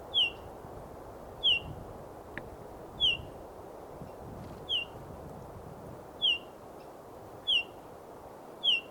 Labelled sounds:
Olive Warbler (Peucedramus taeniatus)
- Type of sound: call
- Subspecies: arizonae
- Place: Mingus Mountain, Yavapai Co., AZ, United States
- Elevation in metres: 2300
- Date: 2014-05-04 12:00